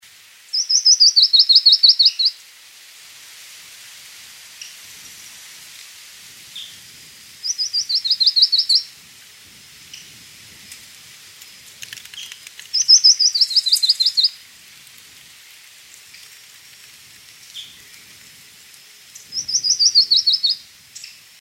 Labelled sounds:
Tropical Gnatcatcher (Polioptila plumbea)
- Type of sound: song
- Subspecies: atricapilla
- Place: 30 km SE of Mombassa, Ceará, Brazil
- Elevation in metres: 570
- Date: 2006-01-08 10:50
- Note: Calls from a pair in response to playback